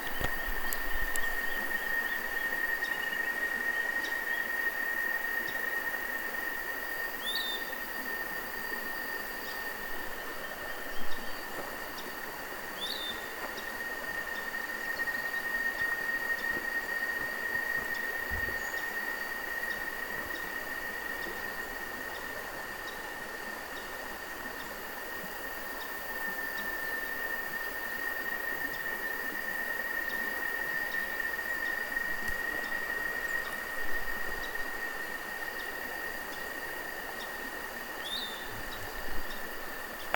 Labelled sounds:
Piratic Flycatcher (Legatus leucophaius)
- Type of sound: call
- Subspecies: leucophaius
- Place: Bosque del Rio Tigre Lodge, Osa Peninsula, Costa Rica
- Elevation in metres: 80
- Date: 2020-03-05 09:30